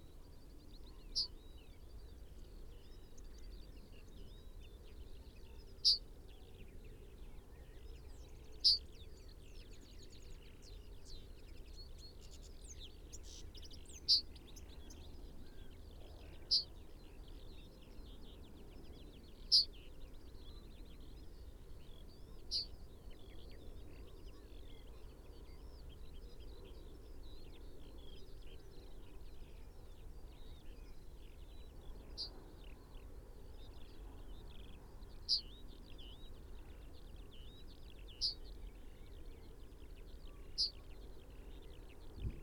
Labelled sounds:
Yellowhammer (Emberiza citrinella)
- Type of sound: call